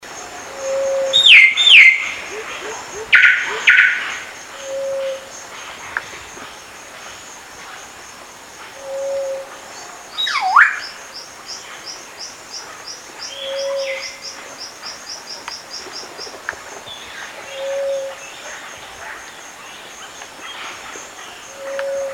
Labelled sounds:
Solitary Cacique (Cacicus solitarius)
- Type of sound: song
- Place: Orellana: Wantime, Río Shiripuno, Quehueiriono, Dayuma, Ecuador
- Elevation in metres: 250
- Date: 1995-03-08